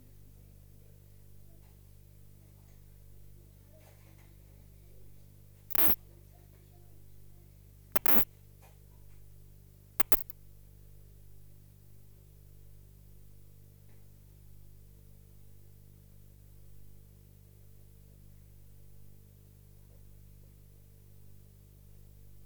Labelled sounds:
Cyprian Plump Bush-cricket (Isophya mavromoustakisi)
- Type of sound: calling song
- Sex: male
- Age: adult
- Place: Lemesos, Chandria (33° 0' E, 34° 57' N), coll. K.-G. Heller, location: loc_HEL01001, Cyprus
- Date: 2001-05-15
- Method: studio recording
- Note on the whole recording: original filename: ISMV0112.wav, intervals of one to several minutes between songs; Tier adult 10.05.2001